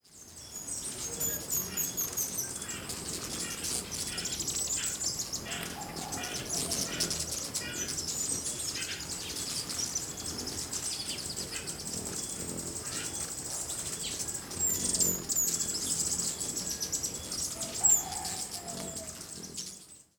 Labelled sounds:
Rufous-tailed Hummingbird (Amazilia tzacatl)
- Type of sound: call
- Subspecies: jucunda
- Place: Milpe, Pichincha, Ecuador
- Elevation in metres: 1200
- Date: 2013-11-10 16:00
- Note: On a hummingbird feeder, with other species